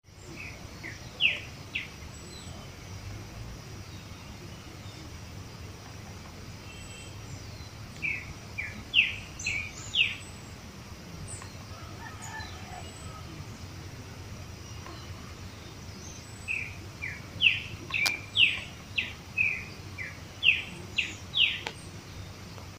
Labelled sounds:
Streaked Saltator (Saltator striatipectus)
- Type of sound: song
- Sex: male
- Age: adult
- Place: San Agustin, Huila, Colombia
- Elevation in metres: 1600
- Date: 2021-02-25 09:30